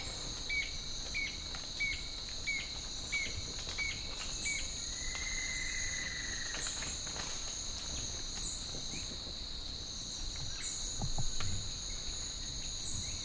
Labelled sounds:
Yellow-throated Antwren (Myrmotherula ambigua)